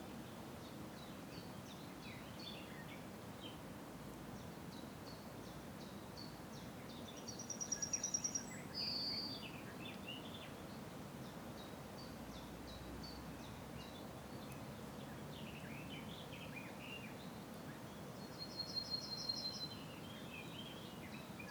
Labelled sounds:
Yellowhammer (Emberiza citrinella)
- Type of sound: song